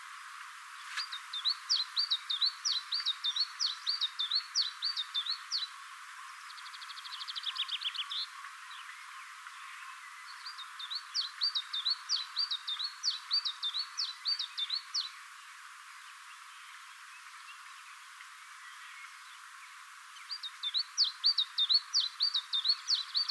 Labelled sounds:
Common Chiffchaff (Phylloscopus collybita)
- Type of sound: song
- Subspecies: tristis
- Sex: male
- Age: adult
- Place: Elburg, Elburg, Gelderland, Netherlands
- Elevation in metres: 0
- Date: 2020-06-09 12:50